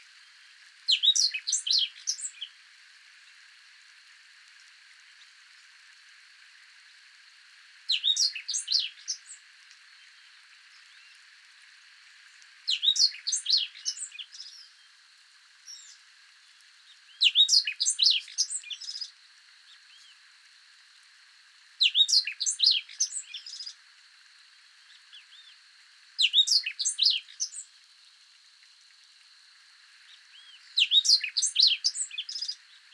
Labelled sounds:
Orange-billed Nightingale-Thrush (Catharus aurantiirostris)
- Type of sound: song